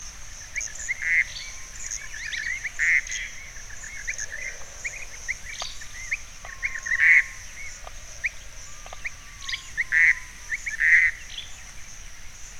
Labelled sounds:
Least Nighthawk (Chordeiles pusillus)
- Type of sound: call, song
- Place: Lagoa Grande area, Pernambuco, Brazil
- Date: 2004-01-27 18:00
- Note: ID certainty 100%. (Archiv. tape 303 side A track 22 seq. A)